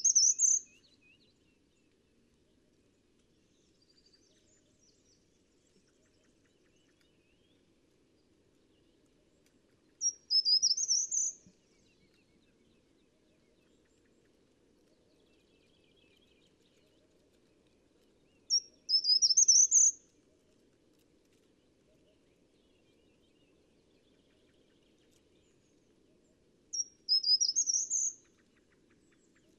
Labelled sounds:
Short-toed Treecreeper (Certhia brachydactyla)
- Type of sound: song